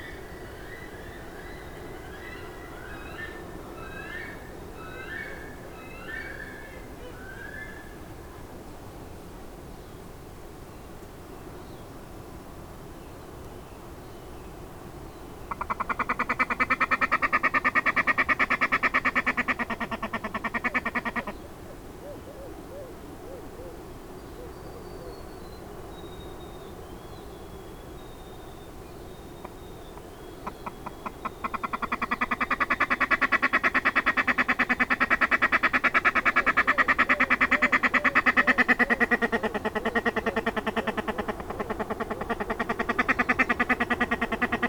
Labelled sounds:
Westland Petrel (Procellaria westlandica)
- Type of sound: song